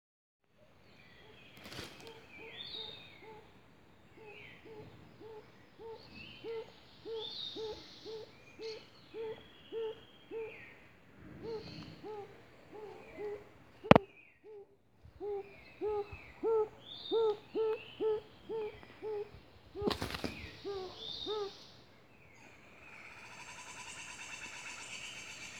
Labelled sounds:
Blue-billed Curassow (Crax alberti)
- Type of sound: song
- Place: El Paujil ProAves reserve, Colombia
- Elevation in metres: 240
- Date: 2016-07-20 06:00
- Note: reintroduced female